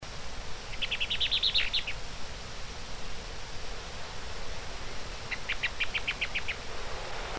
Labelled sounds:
Mouse-colored Tyrannulet (Phaeomyias murina)
- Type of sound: song
- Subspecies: incomta
- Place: Sabana Grande (aprox 20 km al W de la ciudad de Riohacha), Municipio Riohacha, La Guajira, Colombia
- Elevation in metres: 3
- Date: 2000-11-01